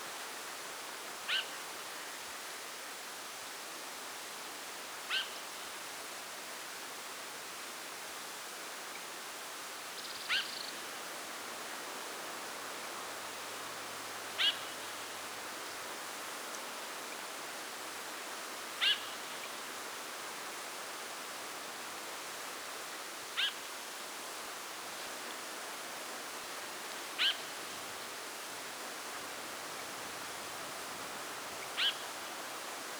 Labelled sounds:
Austral Thrush (Turdus falcklandii)
- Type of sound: call
- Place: Rio Clarillo, Pirque, Santiago, Chile
- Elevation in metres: 990
- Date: 2022-07-12 12:51
- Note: DCB 847-10a